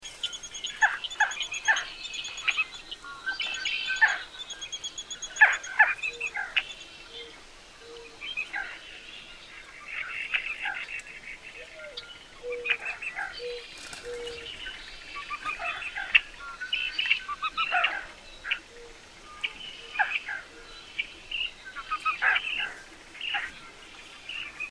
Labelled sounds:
Black Rail (Laterallus jamaicensis)
- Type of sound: call
- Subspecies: jamaicensis
- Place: Fort Lyon Marshes, Bent Co., Colorado, United States
- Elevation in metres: 1170
- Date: 2012-05-04 17:30
- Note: response to playback to XC100484. Singe note calls from one of the pair in this cut; I think these are what BNA calls female calls